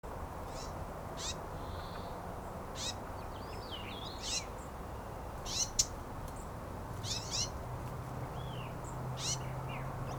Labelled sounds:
Lesser Whitethroat (Curruca curruca)
- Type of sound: begging call, call
- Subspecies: curruca
- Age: juvenile
- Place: Viktoriya, gorod Cheboksary, Chuvashia, Russian Federation
- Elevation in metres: 120
- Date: 2019-06-27 07:00